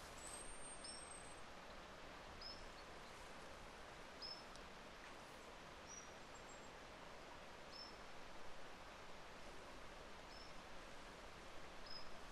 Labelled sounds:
Barred Fruiteater (Pipreola arcuata)
- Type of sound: song